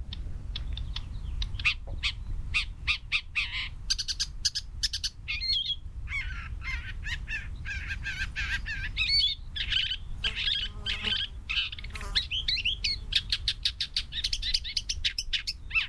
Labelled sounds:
Thick-billed Warbler (Arundinax aedon)
- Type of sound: song